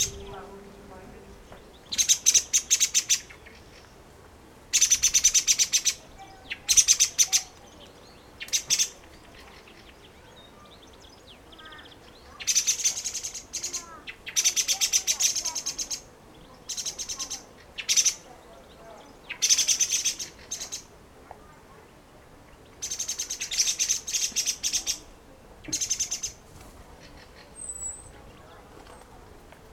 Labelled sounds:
Song Thrush (Turdus philomelos)
- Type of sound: alarm call